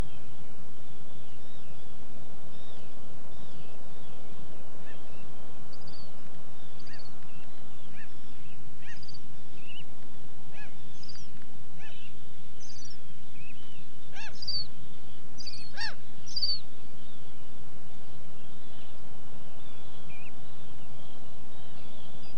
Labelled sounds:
Black-headed Gull (Chroicocephalus ridibundus)
- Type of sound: flight call
- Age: adult, juvenile
- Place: Ballyvoge, Cork, County Cork, Ireland
- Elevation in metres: 50
- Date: 2022-07-11 07:30